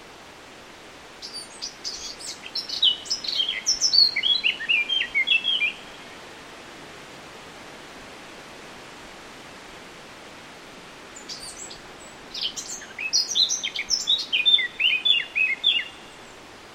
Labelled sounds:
Eurasian Blackcap (Sylvia atricapilla)
- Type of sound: song